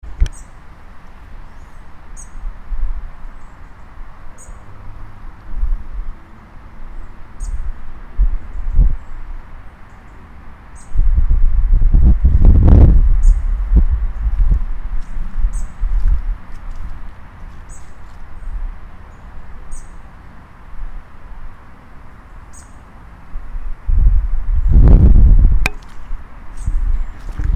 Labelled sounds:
Common Blackbird (Turdus merula)
- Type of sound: call
- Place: Groningen, Groningen, Groningen, Netherlands
- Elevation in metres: 0
- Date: 2015-11-06 17:00